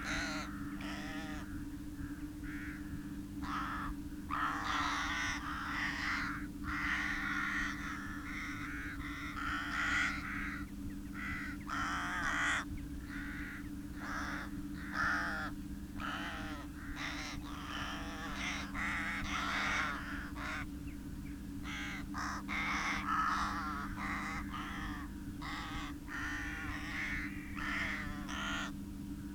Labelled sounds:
Rook (Corvus frugilegus)